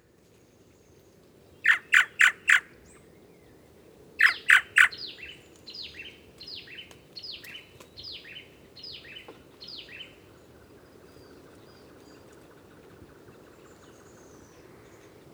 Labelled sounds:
Great Antshrike (Taraba major)
- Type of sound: call
- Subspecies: stagurus
- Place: Damião, Paraíba, Brazil
- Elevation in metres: 600
- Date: 2022-10-31 08:00